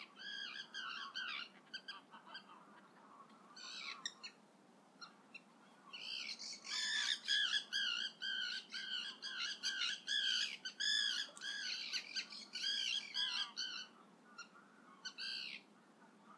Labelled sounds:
Common Tern (Sterna hirundo)
- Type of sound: call
- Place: Dahme-Spreewald (near Heidesee), Brandenburg, Germany
- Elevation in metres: 30
- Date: 2021-08-10 05:28